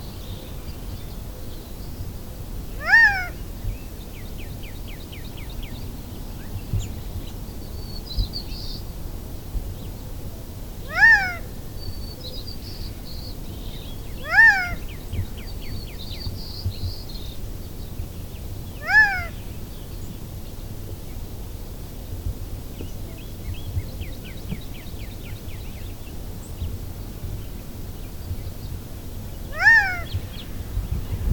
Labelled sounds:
Gambel's Quail (Callipepla gambelii)
- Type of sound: song
- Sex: male
- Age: adult
- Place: Catalina Foothills, Pima County, Arizona, United States
- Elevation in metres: 850
- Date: 2021-03-20 08:45
- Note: Normalized only Calling from near the top of a small mesquite along the bank of a dry arroyo. Many pairs of GAQUs in the area, along with multiple other vocalizing males. Sexed by plumage